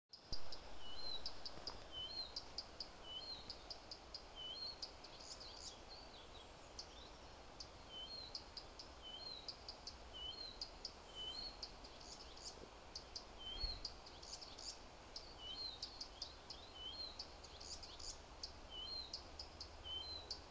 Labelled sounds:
Blyth's Reed Warbler (Acrocephalus dumetorum)
- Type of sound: song
- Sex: male
- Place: Borås Municipality, Västra Götalands län, Sweden
- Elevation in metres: 140
- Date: 2023-06-01 05:00
- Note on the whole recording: Singing from different positions in a patch of reeds close to the stream